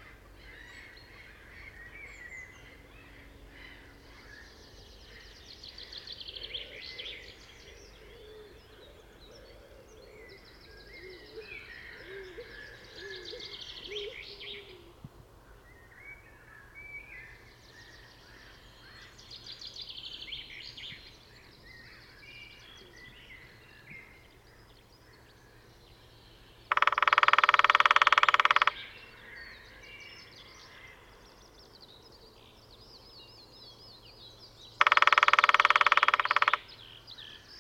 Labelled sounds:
Lesser Spotted Woodpecker (Dryobates minor)